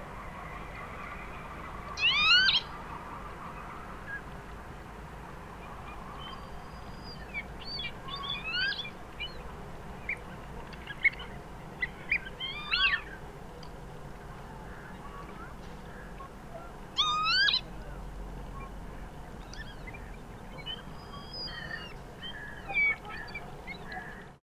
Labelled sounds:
Northern Lapwing (Vanellus vanellus)
- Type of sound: flight call